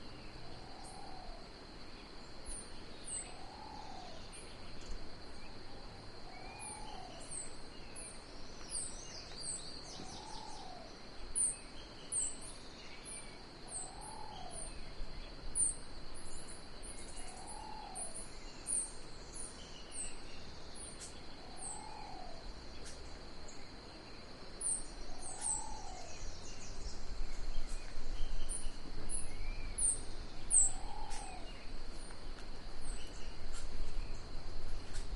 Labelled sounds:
Ruddy Pigeon (Patagioenas subvinacea)